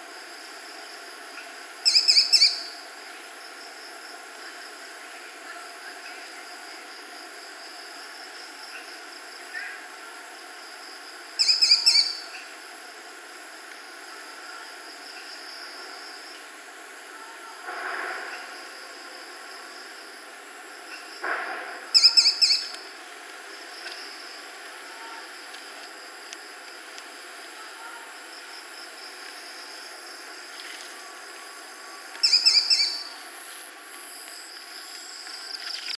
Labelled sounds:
Chinese Sparrowhawk (Accipiter soloensis)
- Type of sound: call